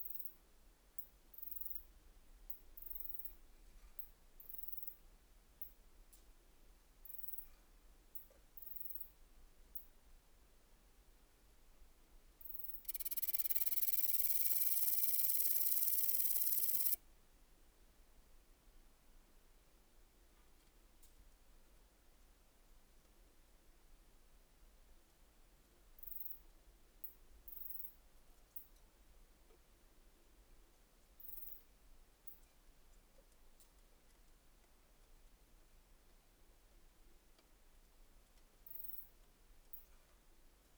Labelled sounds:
Ramme's Predatory Bush-cricket (Saga rammei)
- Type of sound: calling song